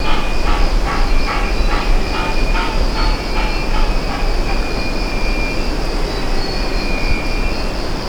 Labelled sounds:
Madagascar Ibis (Lophotibis cristata)
- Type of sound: call
- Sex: female, male
- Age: adult
- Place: Amber Mountain National Park, Madagascar
- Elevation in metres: 1100
- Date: 2020-10-20 18:15